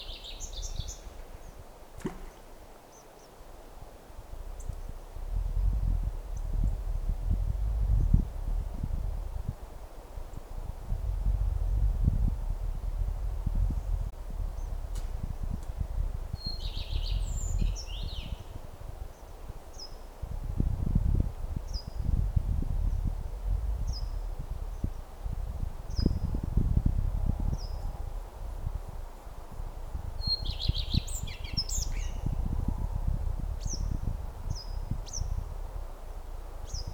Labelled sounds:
Common Redstart (Phoenicurus phoenicurus)
- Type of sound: song